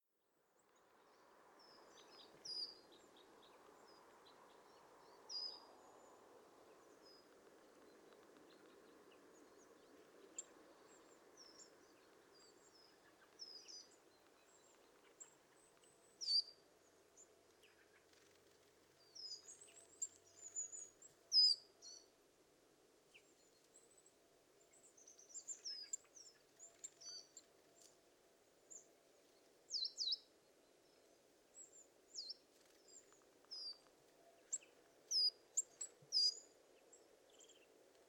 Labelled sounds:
Coal Tit (Periparus ater)
- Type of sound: call
- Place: Coll de Pal, Bagà, Catalunya, Spain
- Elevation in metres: 1900
- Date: 2019-12-08 10:00